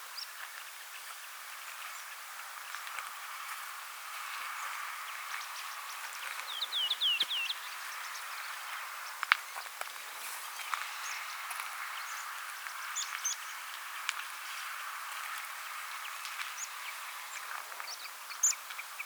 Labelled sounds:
Meadow Pipit (Anthus pratensis)